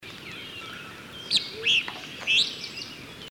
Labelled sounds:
Pacific Elaenia (Myiopagis subplacens)
- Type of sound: call
- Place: Loja: Tambo Negro 10 km E Macará, Ecuador
- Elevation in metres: 650
- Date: 1991-02-04 07:32